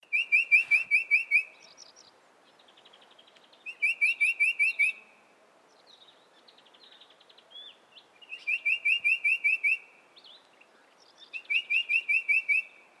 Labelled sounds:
Olive Bushshrike (Chlorophoneus olivaceus)
- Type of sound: call
- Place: Grahamstown, Western District, Eastern Cape, South Africa
- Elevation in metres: 500
- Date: 2017-10-01 11:30
- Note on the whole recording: Bird seen calling from the top of an Acacia Karoo tree in a drainage line in spring